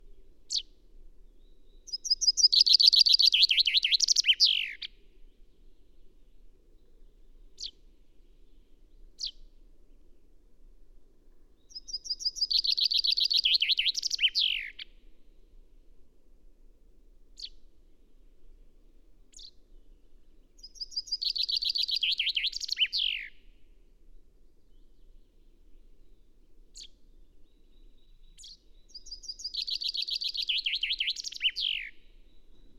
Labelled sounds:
Common Chaffinch (Fringilla coelebs)
- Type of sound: call, song
- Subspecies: coelebs
- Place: Dzhukey, Kazakhstan
- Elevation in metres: 398
- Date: 2011-05-08 06:46